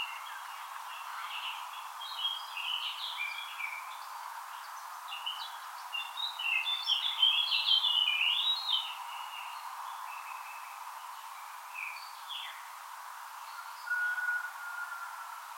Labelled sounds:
Eurasian Blackcap (Sylvia atricapilla)
- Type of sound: song